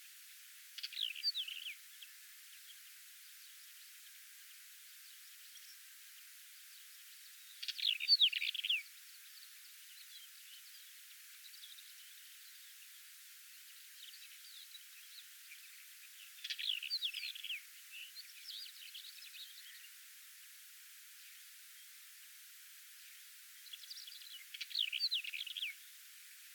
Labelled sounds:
Western Black-eared Wheatear (Oenanthe hispanica)
- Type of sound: song
- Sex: male
- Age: adult
- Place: Campo de Belchite (near Vinaceite), Teruel, Aragón, Spain
- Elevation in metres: 240
- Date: 2015-04-24 09:30